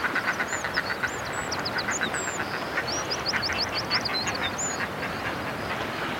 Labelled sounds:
Eurasian Wren (Troglodytes troglodytes)
- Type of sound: song
- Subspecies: fridariensis
- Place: Fair Isle, Shetland Islands, Scotland, United Kingdom
- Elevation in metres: 0
- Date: 2022-05-31 11:00